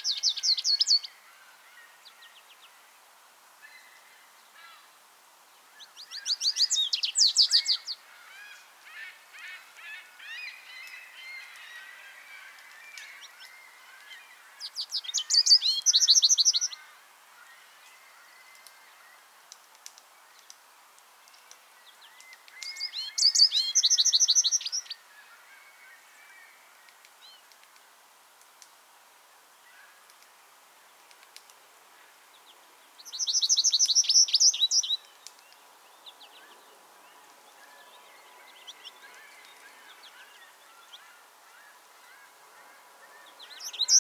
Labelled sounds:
American Goldfinch (Spinus tristis)
- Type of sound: song